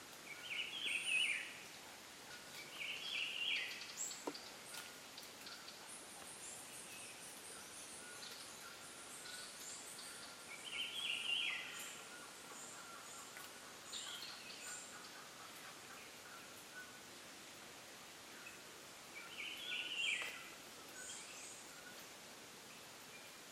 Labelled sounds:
Rufous-browed Peppershrike (Cyclarhis gujanensis)
- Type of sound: song
- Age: adult
- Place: Feliz Natal, Fazenda Bahia, Mato Grosso, Brazil
- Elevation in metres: 360
- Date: 2023-02-22 9:43
- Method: in the hand